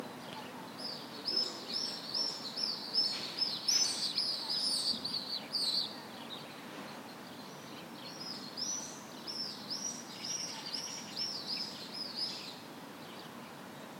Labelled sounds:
Pallid Swift (Apus pallidus)
- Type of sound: song
- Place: Salamanca city, Spain
- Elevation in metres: 800
- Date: 2020-05-04 08:30